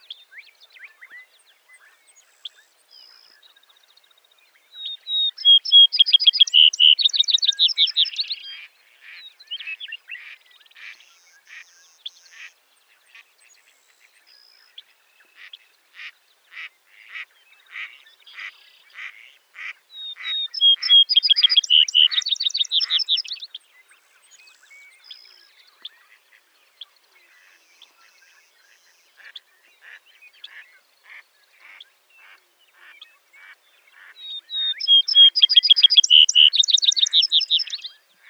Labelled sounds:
Vesper Sparrow (Pooecetes gramineus)
- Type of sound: song